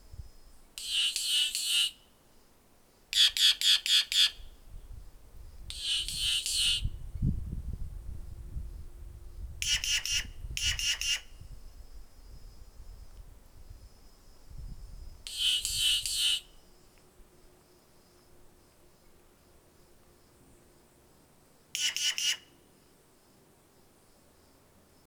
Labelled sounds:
Inca Jay (Cyanocorax yncas)
- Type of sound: alarm call